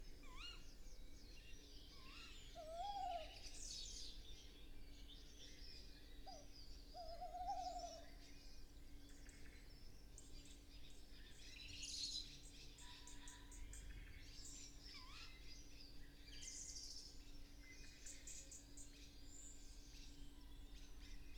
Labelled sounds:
Tawny Owl (Strix aluco)
- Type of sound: call
- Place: Ryedale District (near Helperthorpe), North Yorkshire, England, United Kingdom
- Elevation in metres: 80
- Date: 2017-03-12 05:03